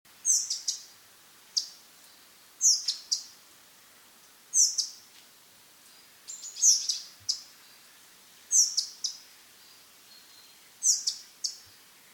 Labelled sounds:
Spotted Flycatcher (Muscicapa striata)
- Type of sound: call
- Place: Ruissalo Island, Turku, Finland
- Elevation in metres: 20
- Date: 2007-07-21